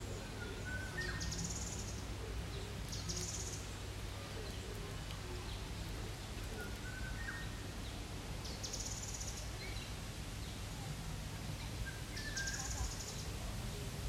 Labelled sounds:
Grey-headed Canary-flycatcher (Culicicapa ceylonensis)
- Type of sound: call
- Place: Dongzhai Nature Reserve, Xinyang, Henan, China
- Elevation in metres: 180
- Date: 2021-06-06 14:21